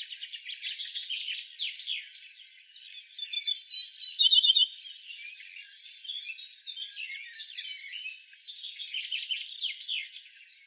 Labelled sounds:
Ortolan Bunting (Emberiza hortulana)
- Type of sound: song